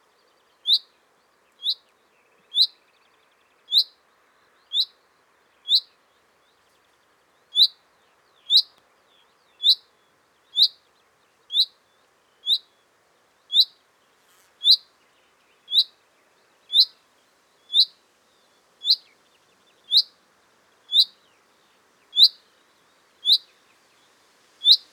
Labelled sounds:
Common Chaffinch (Fringilla coelebs)
- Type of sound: rain call